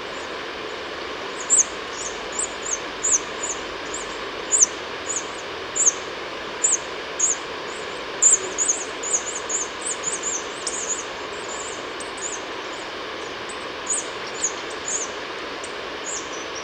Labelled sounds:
Hawfinch (Coccothraustes coccothraustes)
- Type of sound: call
- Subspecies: coccothraustes
- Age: adult
- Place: Kemnay, Aberdeenshire, Scotland, United Kingdom
- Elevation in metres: 90
- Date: 2024-01-12 13:35
- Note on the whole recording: Recordings of a flock of c20 Hawfinch in woodland adjacent to a river